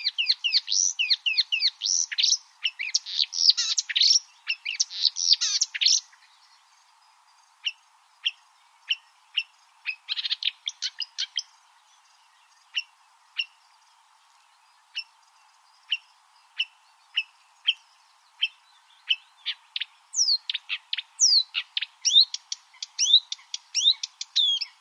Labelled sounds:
Marsh Warbler (Acrocephalus palustris)
- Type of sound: song